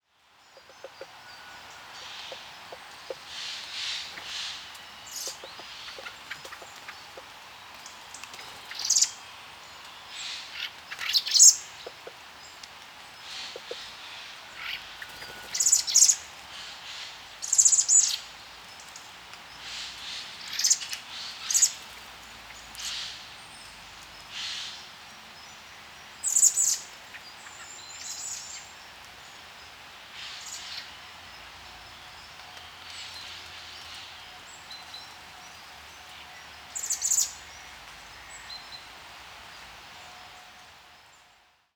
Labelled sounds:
Common Blackbird (Turdus merula)
- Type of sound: begging call, call
- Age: juvenile
- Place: Gemeinde Schlins (near Schlins), Feldkirch, Vorarlberg, Austria
- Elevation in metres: 550
- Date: 2021-07-14 09:00